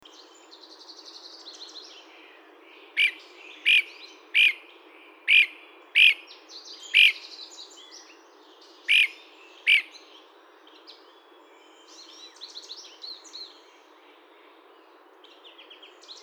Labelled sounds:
Great Crested Flycatcher (Myiarchus crinitus)
- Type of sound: call, song
- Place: Elsen's Hill, DuPage County, Illinois, United States
- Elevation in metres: 240
- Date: 2019-05-16 06:03